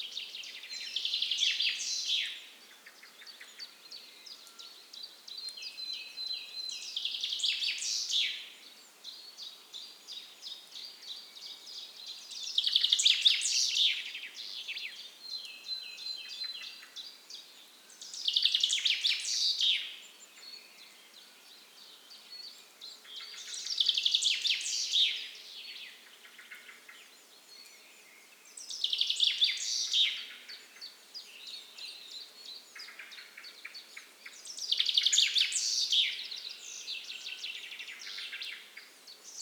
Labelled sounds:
Common Chaffinch (Fringilla coelebs)
- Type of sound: song